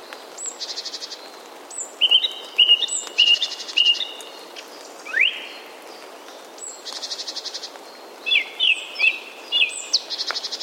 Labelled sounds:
Song Thrush (Turdus philomelos)
- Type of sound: song